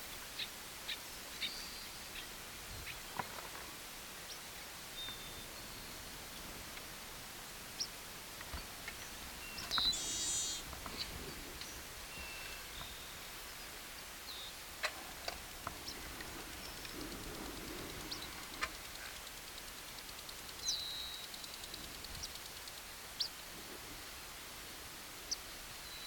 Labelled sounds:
White-browed Blackbird (Leistes superciliaris)